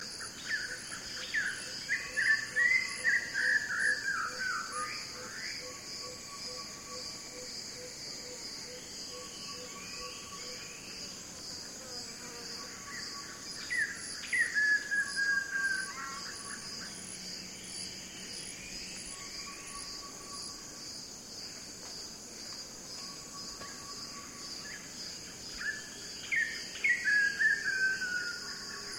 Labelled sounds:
Grey-headed Bristlebill (Bleda canicapillus)
- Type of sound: song
- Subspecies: canicapillus
- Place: Parc National du Banco, Ivory Coast
- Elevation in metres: 30
- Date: 2016-11-20 12:00
- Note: One bird singing